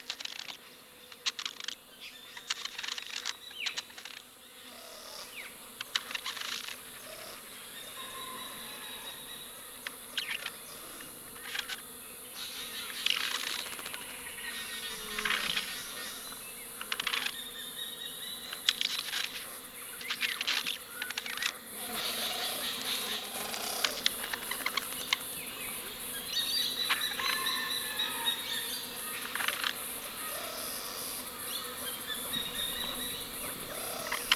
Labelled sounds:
Regent Bowerbird (Sericulus chrysocephalus)
- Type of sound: song
- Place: Kalang, Bellingen Shire Council, New South Wales, Australia
- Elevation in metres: 70
- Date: 2017-01-12 07:30
- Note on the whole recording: Brown (female or subadult male) feeding in fruit tree on rural property. Satin Bowerbird feeding nearby